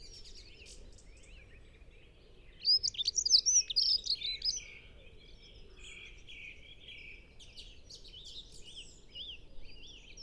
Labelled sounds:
Dunnock (Prunella modularis)
- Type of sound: song
- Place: Ryedale District (near Helperthorpe), North Yorkshire, England, United Kingdom
- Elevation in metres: 80
- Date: 2017-03-02 06:38